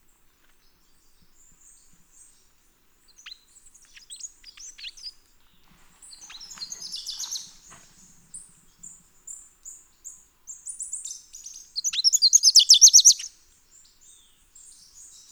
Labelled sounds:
Yellow-thighed Finch (Pselliophorus tibialis)